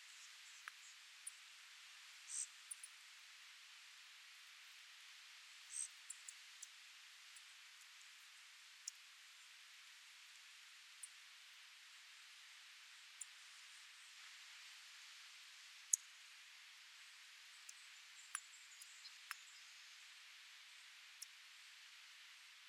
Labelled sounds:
Savannah Sparrow (Passerculus sandwichensis)
- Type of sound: call